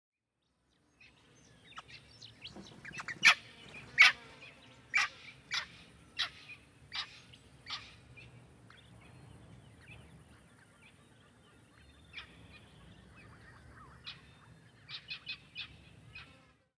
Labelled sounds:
Eastern Bluebonnet (Northiella haematogaster)
- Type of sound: call
- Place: Yathong Nature Reserve, Eastern Boundary, New South Wales, Australia
- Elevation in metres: 190
- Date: 2021-10-06 09:00